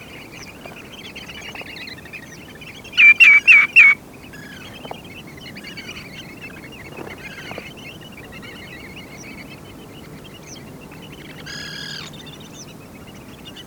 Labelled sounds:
Common Tern (Sterna hirundo)
- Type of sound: call